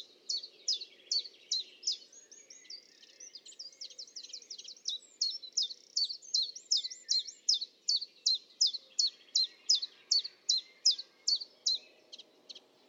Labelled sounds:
Common Chiffchaff (Phylloscopus collybita)
- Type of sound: song